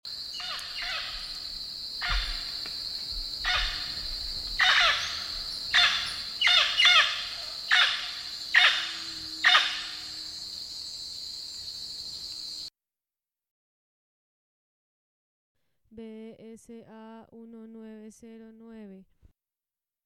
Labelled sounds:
Southern Mealy Amazon (Amazona farinosa)
- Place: PNN Chiribiquete, sararamano, Colombia
- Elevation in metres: 350
- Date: 2000-01-04